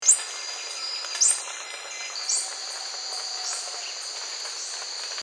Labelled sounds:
Great-billed Hermit (Phaethornis malaris)
- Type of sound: call
- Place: Yasuní Research Station, Parque Nacional Yasuní, Orellana, Ecuador
- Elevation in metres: 280
- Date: 2008-01-07 11:00
- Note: calls from a bird that came to investigate me and then flew away